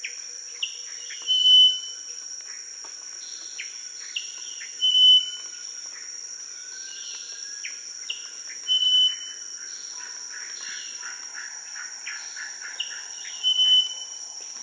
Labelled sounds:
Blackcap Illadopsis (Illadopsis cleaveri)
- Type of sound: song